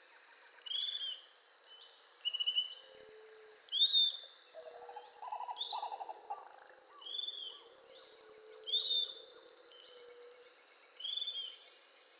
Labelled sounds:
Green Ibis (Mesembrinibis cayennensis)
- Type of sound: call